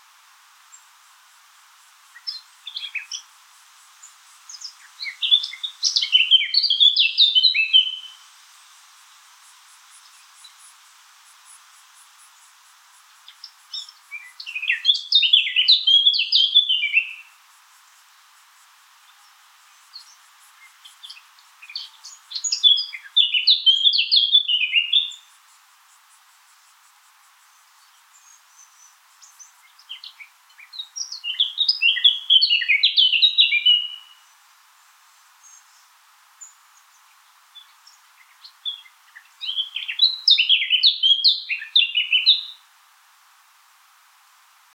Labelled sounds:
Eurasian Blackcap (Sylvia atricapilla)
- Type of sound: song